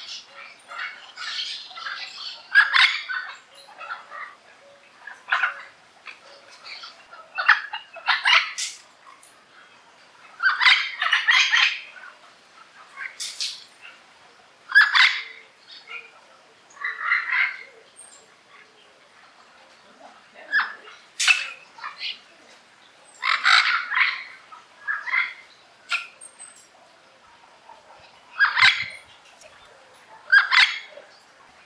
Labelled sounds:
Orange-winged Amazon (Amazona amazonica)
- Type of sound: song